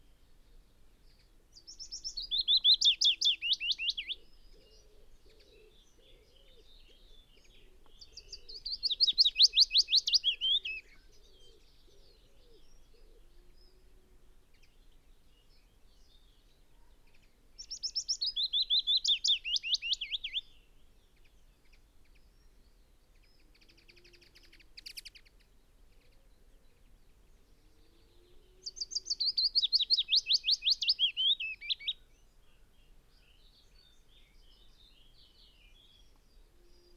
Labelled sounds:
Willow Warbler (Phylloscopus trochilus)
- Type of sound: song
- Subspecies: trochilus
- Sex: male
- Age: adult
- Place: Ryedale District (near West Lutton), North Yorkshire, England, United Kingdom
- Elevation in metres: 90
- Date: 2022-05-08 07:25